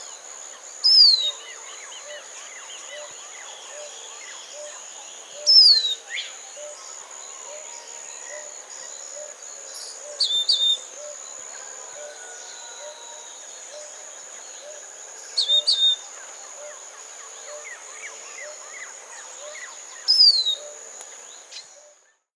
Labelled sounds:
Lesser Goldfinch (Spinus psaltria)
- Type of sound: call
- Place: Mana Dulce, Cundinamarca, Colombia
- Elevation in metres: 340
- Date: 2020-06-10 08:30